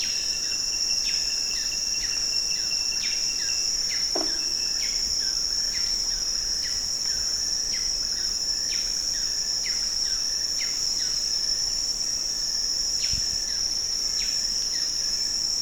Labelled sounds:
Green-breasted Pitta (Pitta reichenowi)
- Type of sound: call
- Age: adult
- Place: Djomo, Bayanga, Sangha-Mbare, Central African Republic
- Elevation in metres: 380
- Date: 2021-02-17 07:30
- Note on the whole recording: I increased the volume a little using Audacity. 4 call around 15 seconds apart. Typical drum like display call